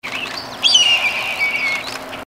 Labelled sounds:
Red-tailed Hawk (Buteo jamaicensis)
- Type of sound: call
- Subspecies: borealis
- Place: Black Oak Ridge Trail, Oak Ridge, Tennessee, United States
- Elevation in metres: 150
- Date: 2012-06-10